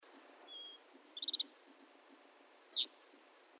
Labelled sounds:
Snow Bunting (Plectrophenax nivalis)
- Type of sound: flight call
- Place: Kristalbad, Netherlands
- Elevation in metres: 20
- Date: 2013-10-20 10:00